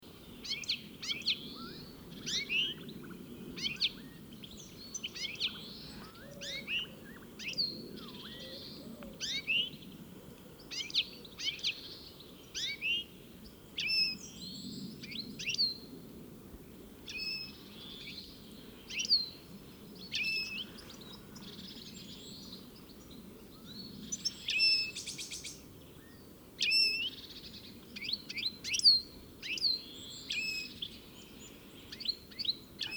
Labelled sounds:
European Goldfinch (Carduelis carduelis)
- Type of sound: song
- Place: Stange, Innlandet, Norway
- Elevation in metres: 150
- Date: 2021-03-28 10:18